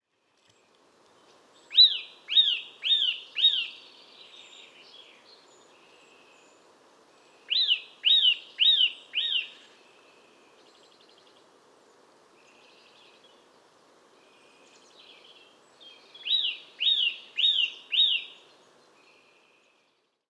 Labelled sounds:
Eurasian Nuthatch (Sitta europaea)
- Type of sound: call
- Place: Valle del Liebana, Spain
- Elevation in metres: 800
- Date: 2024-03-12 10:30